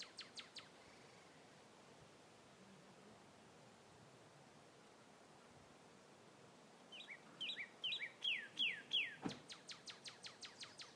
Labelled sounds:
Northern Cardinal (Cardinalis cardinalis)
- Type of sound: song